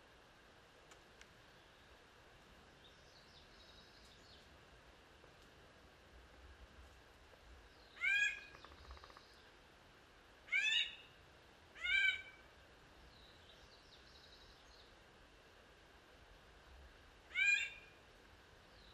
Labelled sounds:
Acorn Woodpecker (Melanerpes formicivorus)